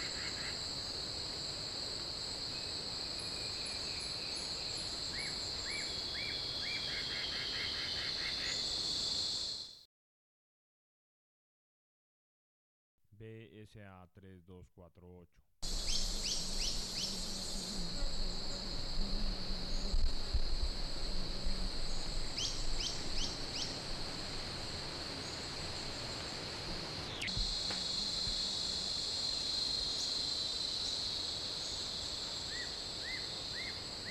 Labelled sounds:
Pearly Antshrike (Megastictus margaritatus)